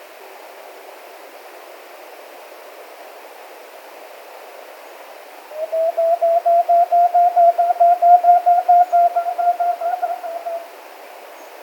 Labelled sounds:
Boreal Owl (Aegolius funereus)